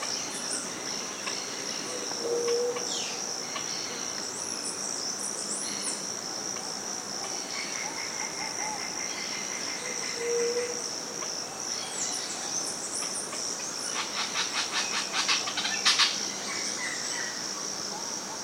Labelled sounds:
Black-cheeked Ant Tanager (Habia atrimaxillaris)
- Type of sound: call